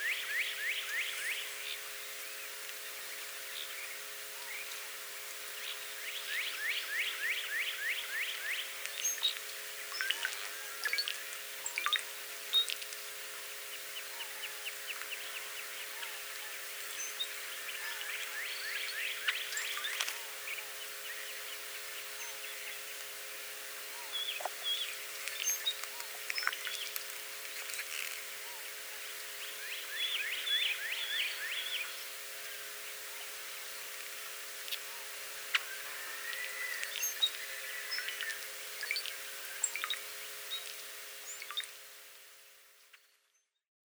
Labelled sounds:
Bronzed Cowbird (Molothrus aeneus)